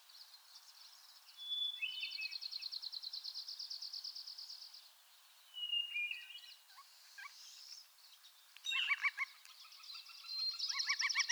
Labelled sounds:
Hermit Thrush (Catharus guttatus)
- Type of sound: song